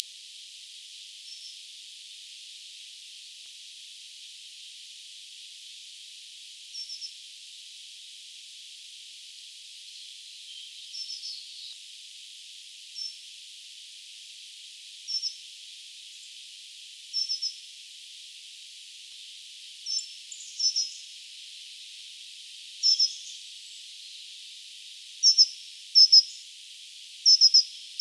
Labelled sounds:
Dunnock (Prunella modularis)
- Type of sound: nocturnal flight call
- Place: Maresme (near El Masnou), Barcelona, Catalunya, Spain
- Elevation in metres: 40
- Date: 2022-11-03 06:31
- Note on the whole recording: REcorded 15 km north of Barcelona, 500 meters of sea shore. High pass filter of Audacity. Some cuts betwen calls